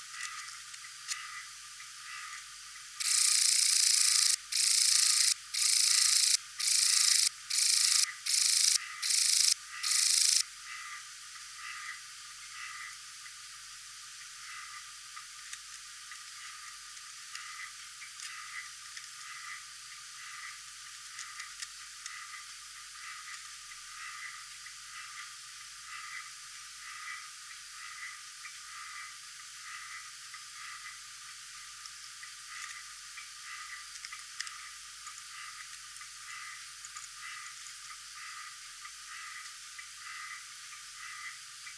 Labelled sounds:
Gavrogo Bush-cricket (Rhacocleis crypta)
- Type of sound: calling song
- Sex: male
- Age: adult
- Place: Arta, Mt. Gavrogo (21° 15' E, 39° 13' N), elev. 1600-1800 m, coll. K.-G. Heller, M. Heller, M. Volleth, location: loc_HEL03022, Greece
- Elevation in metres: 1600
- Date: 2003-08-18 00:30
- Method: studio recording
- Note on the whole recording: original filename: PTCR0303.wav, in großem Droso-Plastikröhrchen; , 1 kHz Hochpass